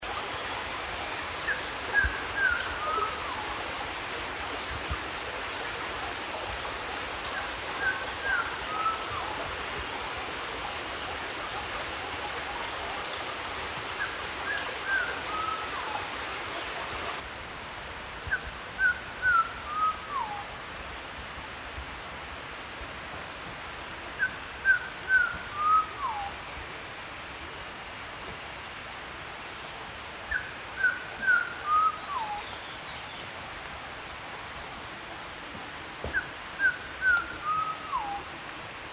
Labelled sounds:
Hooded Pitohui (Pitohui dichrous)
- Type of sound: song
- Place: Varirata National Park, National Capital District, Papua New Guinea
- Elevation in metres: 750
- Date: 2006-12-30 08:55
- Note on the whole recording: Seen well. Ref.: NK (B 547-551, 560-575)